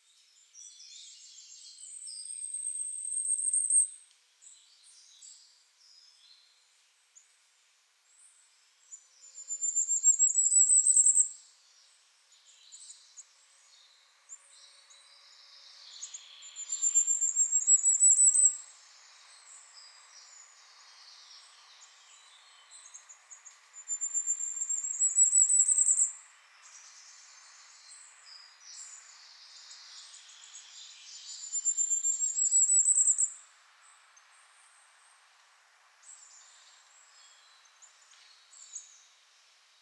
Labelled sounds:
Common Firecrest (Regulus ignicapilla)